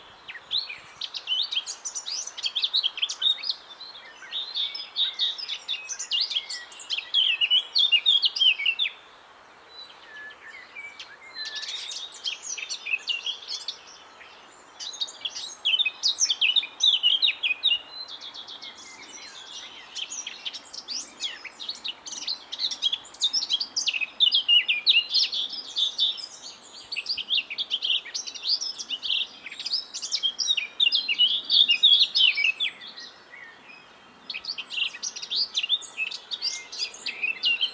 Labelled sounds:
Eurasian Blackcap (Sylvia atricapilla)
- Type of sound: song
- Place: Riehen, Basel-Stadt, Basel-Stadt, Switzerland
- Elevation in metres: 340
- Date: 2022-05-02 08:40